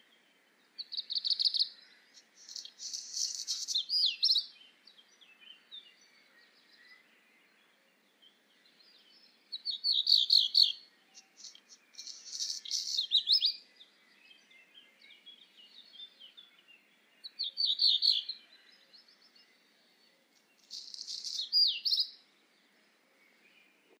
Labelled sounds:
Black Redstart (Phoenicurus ochruros)
- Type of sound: song